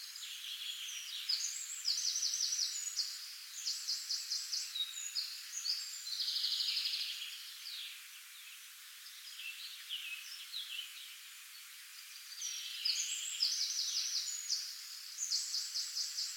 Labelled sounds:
Eurasian Wren (Troglodytes troglodytes)
- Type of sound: song